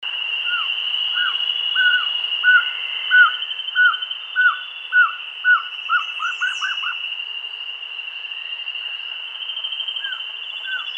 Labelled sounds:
Masked Trogon (Trogon personatus)
- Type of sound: song
- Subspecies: sanctaemartae
- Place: road towards San Lorenzo ridge, above El Dorado, Santa Marta, Magdalena, Colombia
- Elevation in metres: 2200
- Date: 2019-05-31 07:43